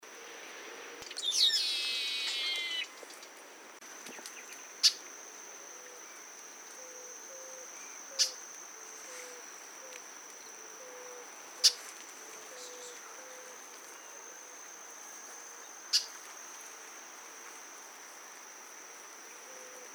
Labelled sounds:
Yellow-hooded Blackbird (Chrysomus icterocephalus)
- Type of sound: call, song
- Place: Pantanos de Villa, Lima, Lima dept., Peru
- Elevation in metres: 0
- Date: 2015-06-21 10:30
- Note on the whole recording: Song and calls from a male (same as in XC253477) perched about 3m up in Typhus growth along edge of lagoon in response to playback. This is a population that was introduced here several decades ago and seems to be thriving at several coastal marshes in Lima. Minor editing to remove competing Phleocryptes